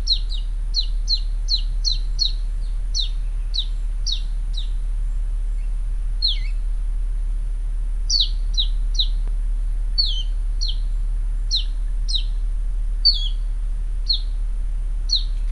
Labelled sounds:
Dot-winged Antwren (Microrhopias quixensis)
- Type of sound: call